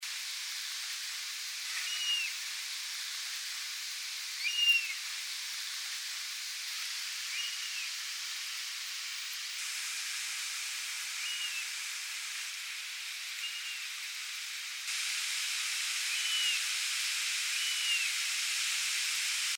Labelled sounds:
European Honey Buzzard (Pernis apivorus)
- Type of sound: flight call
- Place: Potoczek, Kłodzko County, Lower Silesian Voivodeship, Poland
- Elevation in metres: 700
- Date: 2020-08-27 10:30